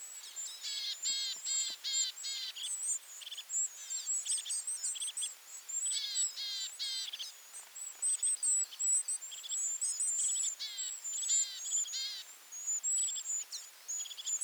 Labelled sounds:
Willow Tit (Poecile montanus)
- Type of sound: call
- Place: Bellefontaine, Jura, Bourgogne-Franche-Comté, France
- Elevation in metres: 1200
- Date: 2021-01-01 08:00